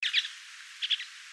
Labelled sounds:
Andean Parakeet (Bolborhynchus orbygnesius)
- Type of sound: call
- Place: Carrizales, Abra Malaga Area, Cusco, Peru
- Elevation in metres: 3500
- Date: 2015-05-17 10:00